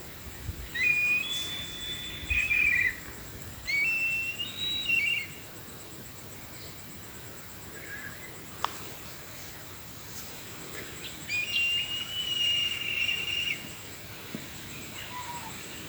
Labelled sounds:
Black Kite (Milvus migrans)
- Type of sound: flight call
- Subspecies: affinis
- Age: adult
- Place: Wak Wak, Litchfield Municipality, Northern Territory, Australia
- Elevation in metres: 10
- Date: 2023-07-29 13:31